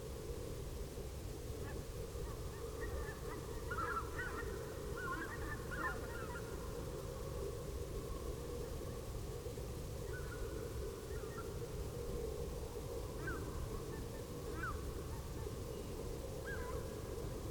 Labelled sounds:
Greater White-fronted Goose (Anser albifrons)
- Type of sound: nocturnal flight call